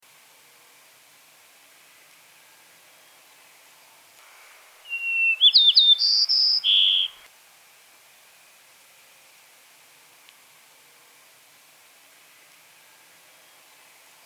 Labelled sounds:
White-crowned Sparrow (Zonotrichia leucophrys)
- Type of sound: song
- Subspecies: gambelii
- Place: Denali Wilderness Within Denali National Park, Denali, Alaska (approx location), United States
- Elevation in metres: 600
- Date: 2015-05-29 11:01